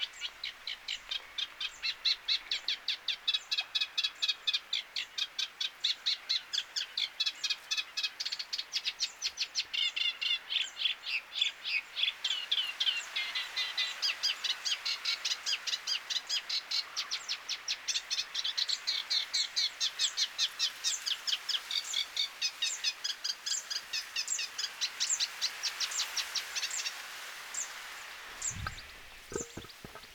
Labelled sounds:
Great Reed Warbler (Acrocephalus arundinaceus)
- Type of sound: song